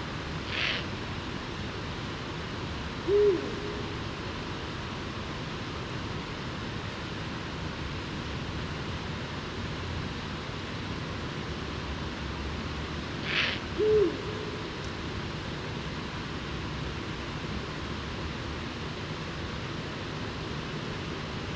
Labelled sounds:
Eurasian Eagle-Owl (Bubo bubo)